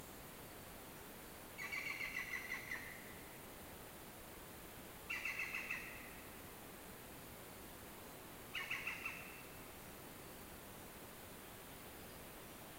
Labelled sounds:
European Green Woodpecker (Picus viridis)
- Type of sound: call
- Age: adult
- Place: Dubrava, Brescki rajon, Brest Region, Belarus
- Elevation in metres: 160
- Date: 2021-07-16 05:34
- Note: May be it is Black Woodpecker?